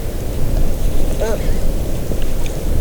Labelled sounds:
American White Ibis (Eudocimus albus)
- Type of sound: call
- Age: adult
- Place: Paredones, Ahome, Sinaloa, Mexico
- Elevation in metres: 0
- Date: 2020-06-25 19:00